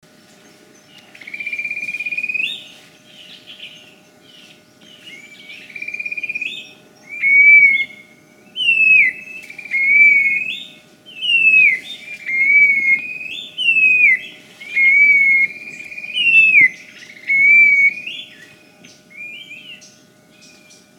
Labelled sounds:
Falcated Wren-Babbler (Ptilocichla falcata)
- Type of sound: song
- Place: Buenavista, Puerto Princesa, Palawan, MIMAROPA, Philippines
- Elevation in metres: 10
- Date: 2015-03-18 07:00